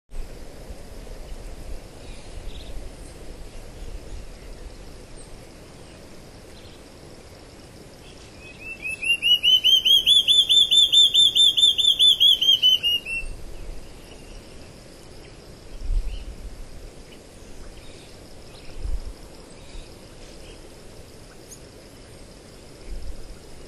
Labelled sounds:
Large-tailed Antshrike (Mackenziaena leachii)
- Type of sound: song
- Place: Alrededores Paso Centurión, Cerro Largo, Uruguay
- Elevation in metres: 70
- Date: 2015-10-31 09:00